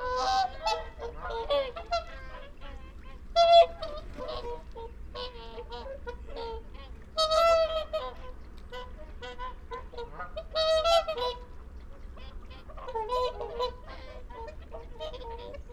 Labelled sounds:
Whooper Swan (Cygnus cygnus)